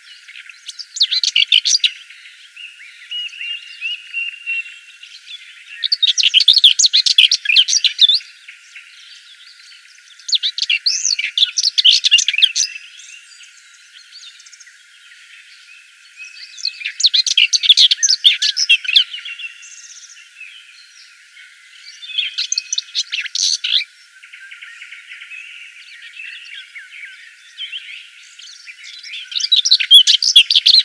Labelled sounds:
Common Whitethroat (Curruca communis)
- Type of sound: song